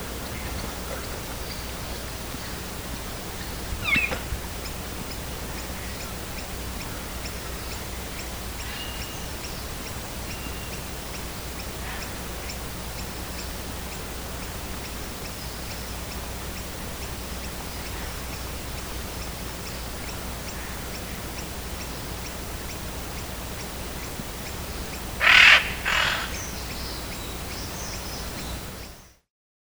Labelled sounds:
Archbold's Bowerbird (Archboldia papuensis)
- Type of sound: call